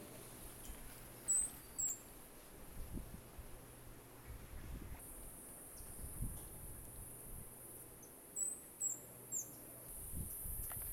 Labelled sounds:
Cinnamon Hummingbird (Amazilia rutila)
- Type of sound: call
- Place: Cerro Lodge, Tarcoles, Puntarenas, Costa Rica
- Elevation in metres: 20
- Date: 2020-03-02 14:30